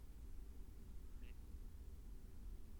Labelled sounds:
Gadwall (Mareca strepera)
- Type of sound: nocturnal flight call
- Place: Great Britain, North Yorkshire, England, United Kingdom
- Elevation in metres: 30
- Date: 2020-04-24 00:30